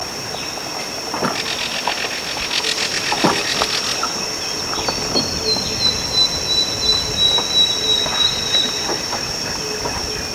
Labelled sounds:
Sabine's Puffback (Dryoscopus sabini)
- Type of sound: flight call, song
- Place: Kakum National Park, Ghana
- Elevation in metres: 170
- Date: 2014-02-25 09:12
- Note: In response to whistled imitation. Rattle is given in flight only. Apparently not a rare bird here and quite vocal, so it's surprising this is the first xeno-canto recording. I edited the recording to eliminate some particularly annoying bangs from people walking on the walkways, each much less than 0.1 second in length. Recorded with Olympus LS-11 and Sennheiser ME67